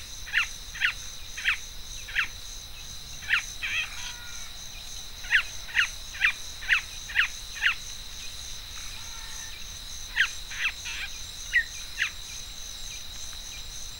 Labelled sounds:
Southern White-fringed Antwren (Formicivora grisea)
- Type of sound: song